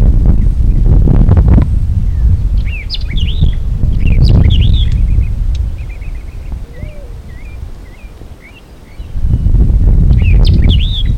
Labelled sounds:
White-eyed Vireo (Vireo griseus)
- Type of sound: song